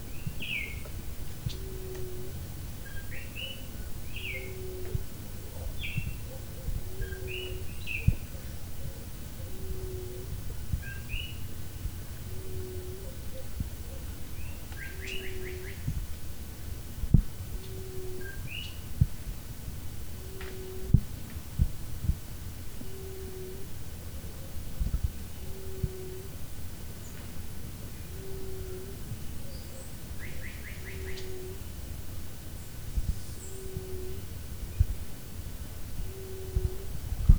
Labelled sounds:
Ruddy Quail-Dove (Geotrygon montana)
- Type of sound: song